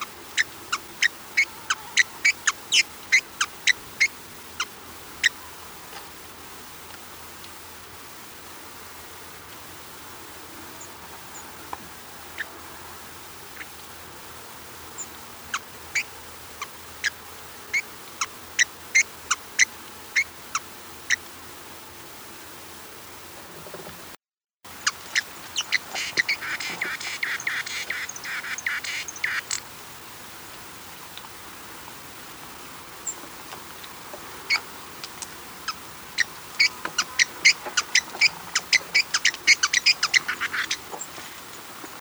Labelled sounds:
Hooded Visorbearer (Augastes lumachella)